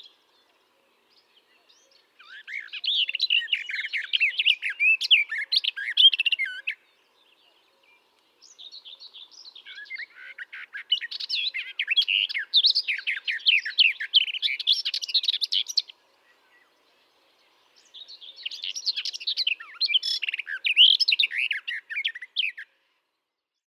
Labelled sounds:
Garden Warbler (Sylvia borin)
- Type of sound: song